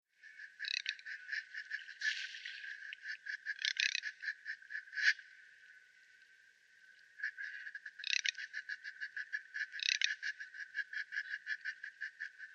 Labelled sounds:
Garganey (Spatula querquedula)
- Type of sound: call
- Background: (Achtergrond: Manengans (?), Kievit)
- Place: Kalken, Oost-Vlaanderen, Belgium
- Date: 2008-04-10 22:15